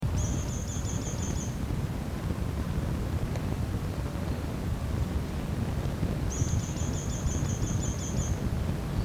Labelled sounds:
White-throated Hummingbird (Leucochloris albicollis)
- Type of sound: song
- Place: San Clemente, Buenos Aires, Argentina
- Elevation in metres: 0
- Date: 2007-01-08